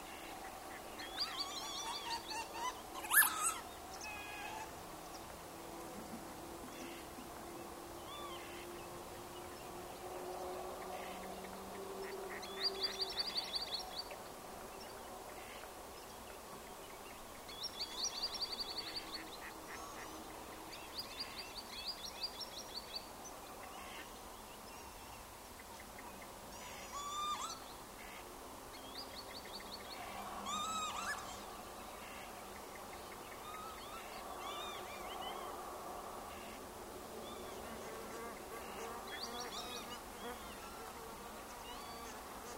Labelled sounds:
Northern Lapwing (Vanellus vanellus)
- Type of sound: call